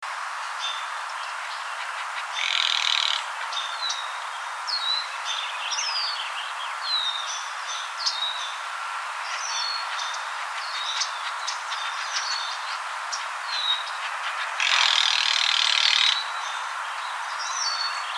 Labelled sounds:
Steller's Jay (Cyanocitta stelleri)
- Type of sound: call
- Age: adult
- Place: 2310 North Wygant Street, North Portland, Multnomah County, Oregon, United States
- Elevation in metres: 60
- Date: 2019-04-27 07:45
- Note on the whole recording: Female purple finch singing in the background